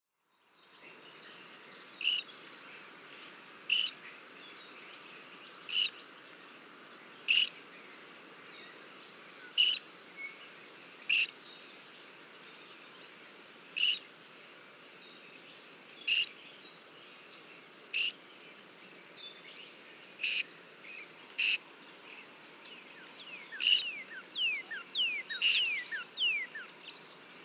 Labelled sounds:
Purple-crowned Lorikeet (Parvipsitta porphyrocephala)
- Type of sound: call
- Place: Stirling Range National Park, Western Australia, Australia
- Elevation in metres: 220
- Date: 2017-07-31 07:00